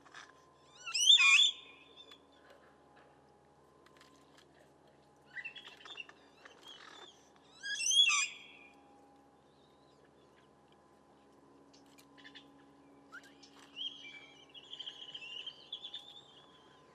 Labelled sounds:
Great-tailed Grackle (Quiscalus mexicanus)